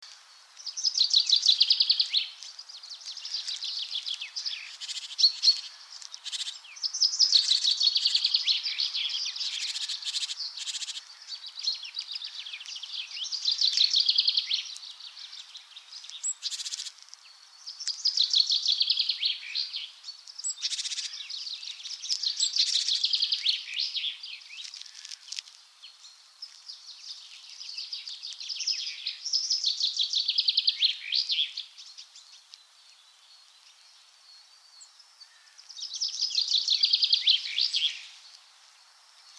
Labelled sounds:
Common Chaffinch (Fringilla coelebs)
- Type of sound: call, song
- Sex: male
- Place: Jerikonmäki, Kirkkonummi, Uusimaa, Finland
- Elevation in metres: 40
- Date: 2014-03-29 07:43